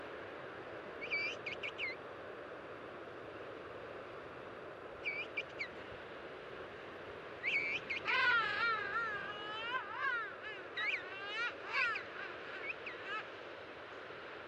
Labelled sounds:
King Penguin (Aptenodytes patagonicus)
- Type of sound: call
- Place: Bahia Inutil, San Clemente, XII Region, Chile
- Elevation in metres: 0
- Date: 2015-04-15 15:00
- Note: adults calling, high pitched call from juvenile bird